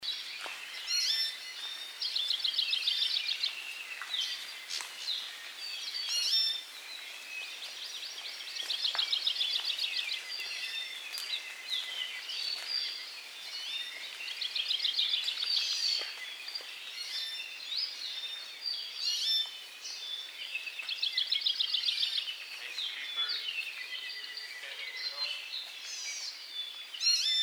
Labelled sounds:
Hawaii Creeper (Loxops mana)
- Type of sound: song
- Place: Hakalau NWR, E slope Mauna Kea, Hawai'i (Big Island), HA, United States
- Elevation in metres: 1900
- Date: 2014-04-12 11:30
- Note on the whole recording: Natural song (the descending trill) from a male (not sure if it was the same as in XC175501) about 12m up in O'hia-dominated fairly natural forest